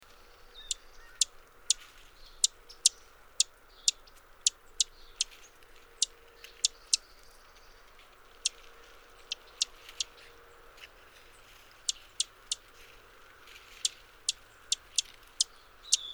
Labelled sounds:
LeConte's Sparrow (Ammospiza leconteii)
- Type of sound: call, flight call
- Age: adult
- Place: Prairie Green, Kane County, Illinois, United States
- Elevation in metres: 220
- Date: 2020-10-16 07:55
- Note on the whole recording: Natural vocalizations (although likely provoked by my presence). Two cuts from the same adult. The calls degrade into a "chup" I have not previously heard from this species, closer to the typical Lincoln's Sparrow calls than anything I have ever heard from LCSP. The flight calls in the second cut also nicely display the plasticity of these calls when not normalized as they likely are during nocturnal migration